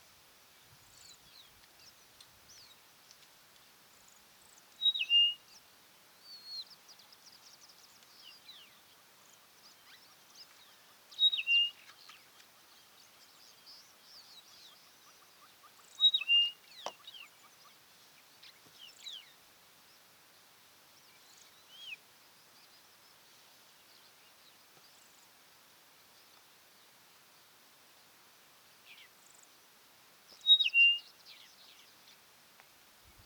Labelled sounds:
Rosy-patched Bushshrike (Telophorus cruentus)
- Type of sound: song